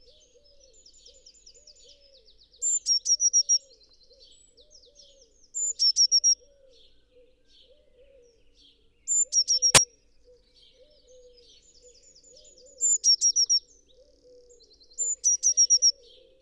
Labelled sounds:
Eurasian Blue Tit (Cyanistes caeruleus)
- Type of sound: song
- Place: Ryedale District (near Helperthorpe), North Yorkshire, England, United Kingdom
- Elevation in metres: 80
- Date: 2016-05-14 05:00